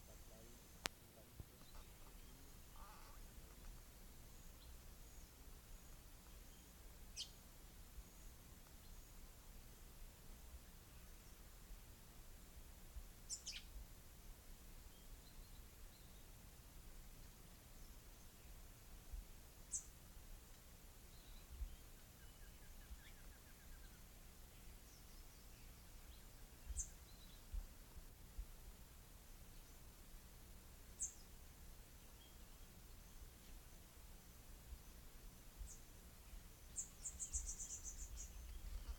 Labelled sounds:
Flame-rumped Tanager (Ramphocelus flammigerus)
- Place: Reserva Bremen, bosque entresacado y secundarios, Colombia
- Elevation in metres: 1750
- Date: 2001-08-19